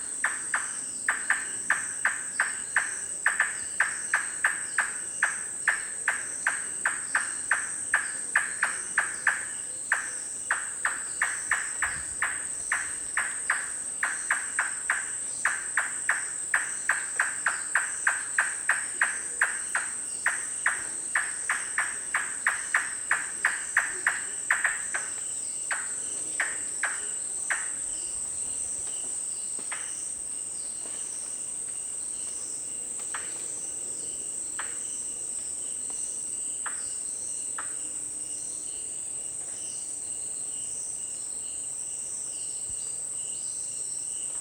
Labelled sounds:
Western Nicator (Nicator chloris)
- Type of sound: song